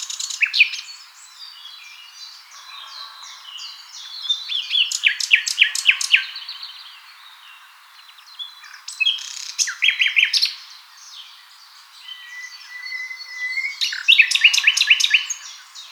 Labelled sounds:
Common Nightingale (Luscinia megarhynchos)
- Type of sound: song
- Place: Gedser, Kroghage, Denmark
- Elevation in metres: 8
- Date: 2017-05-07 07:50